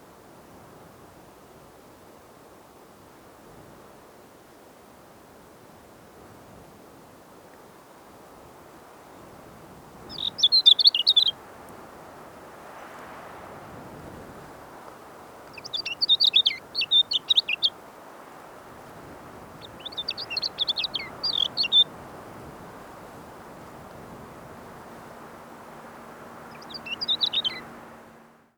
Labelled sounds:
African Desert Warbler (Curruca deserti)